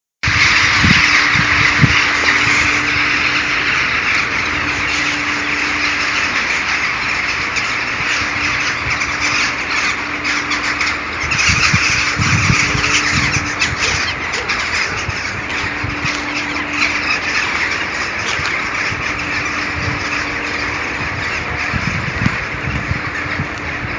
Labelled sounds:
Western Jackdaw (Coloeus monedula)
- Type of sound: flight call
- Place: COMINES-WARNETON, Comines, Jardin, HAINAUT, WALLONIE., Belgium
- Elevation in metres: 20
- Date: 2020-11-15 17:30
- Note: J'ai seulement raccourci l'enregistrement (Audacity). Le matin et le surtout le soir, de grands groupes bruyants passe vers (ou venant de) leur dortoir situé à moins d'un kilomètre